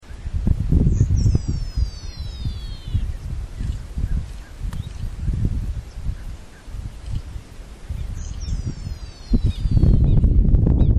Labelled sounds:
Yellowish Pipit (Anthus lutescens)
- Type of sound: song
- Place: Banhado do Maçarico, Rio Grande, Rio Grande do Sul, Brazil
- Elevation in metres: 7
- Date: 2011-10-23 14:00
- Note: After playback; in sandy grassland next to wetland